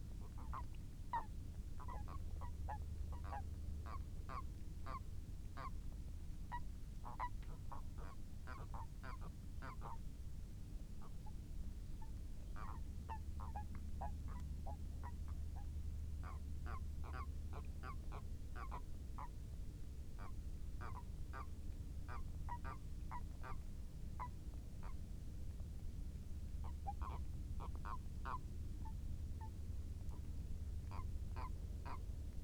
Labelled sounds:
Common Toad (Bufo bufo)
- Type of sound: advertisement call